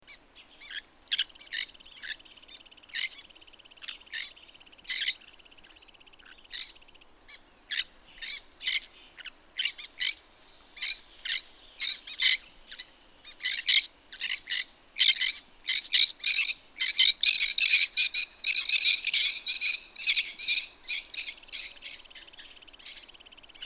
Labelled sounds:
El Oro Parakeet (Pyrrhura orcesi)
- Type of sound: call
- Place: Buenaventura Reserve, El Oro, Ecuador
- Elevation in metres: 1900
- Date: 2012-01-20 07:30
- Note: natural vocalization; calls from four birds in a nest tree, at first perched, and then in flight